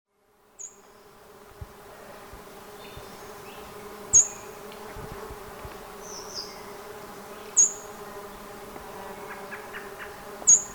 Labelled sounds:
Yellowish Flycatcher (Empidonax flavescens)
- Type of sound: call
- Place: Montecristo National Park, El Salvador
- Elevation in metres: 1850
- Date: 2006-12-19
- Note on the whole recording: The high and sharp call note which has an underslurred appearance